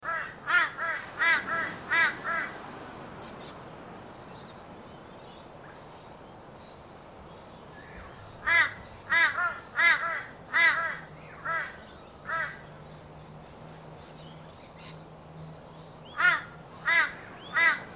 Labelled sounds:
Torresian Crow (Corvus orru)
- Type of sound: call
- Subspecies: cecilae
- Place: Fingal Head, New South Wales, Australia
- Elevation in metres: 10
- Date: 2014-07-05 08:00
- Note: Two birds calling next to a nest in a tree close to the beach